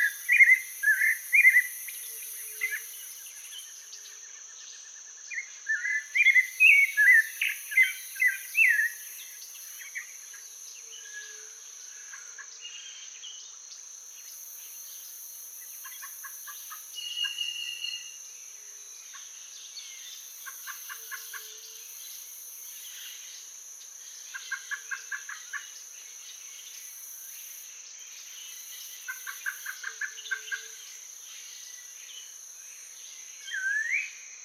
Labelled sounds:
Clay-colored Thrush (Turdus grayi)